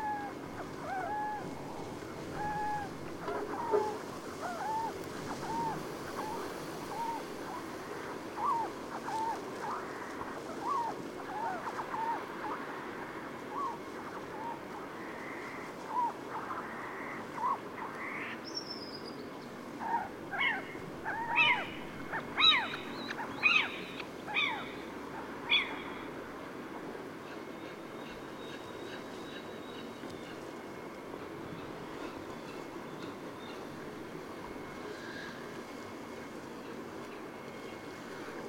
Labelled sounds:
Little Owl (Athene noctua)